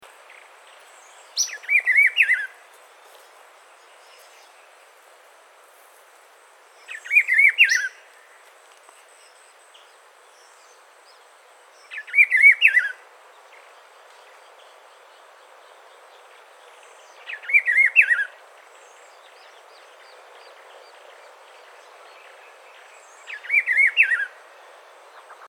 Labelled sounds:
Rufous-browed Peppershrike (Cyclarhis gujanensis)
- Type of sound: flight call, song
- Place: C. P. Limón, Bellavista, San Martin, Peru
- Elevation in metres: 280
- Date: 2013-09-19 14:25
- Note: Close yet unseen, volume slightly increased. Tolmomyias background: think viridiceps but not sure